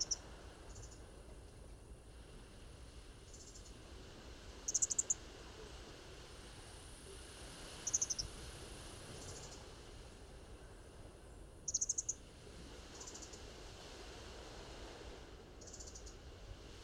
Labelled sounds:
Asian Brown Flycatcher (Muscicapa dauurica)
- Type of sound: call